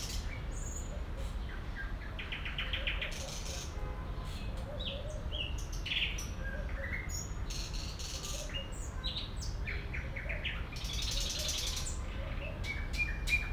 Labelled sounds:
Thrush Nightingale (Luscinia luscinia)